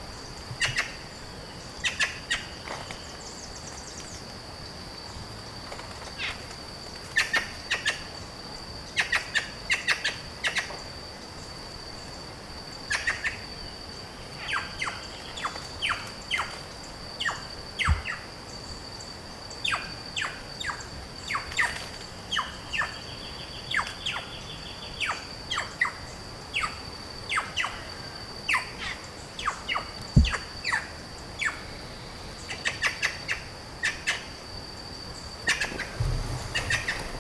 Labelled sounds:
Plush-crested Jay (Cyanocorax chrysops)